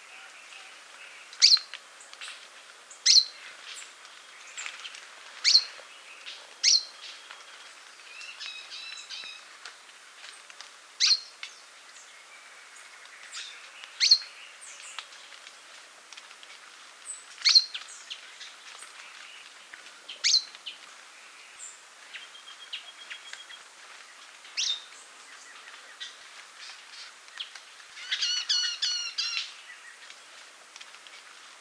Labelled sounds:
Unicolored Antwren (Myrmotherula unicolor)
- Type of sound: call